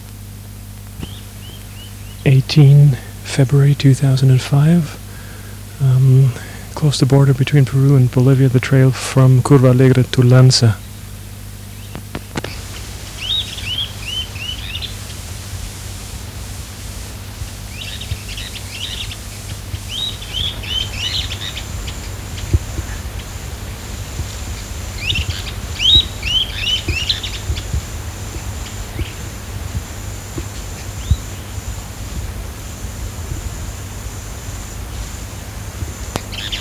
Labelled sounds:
Yungas Tyrannulet (Phyllomyias weedeni)
- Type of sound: song
- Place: Palmerani, Sandia Province, Puno, Peru
- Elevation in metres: 1150
- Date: 2005-02-18 11:30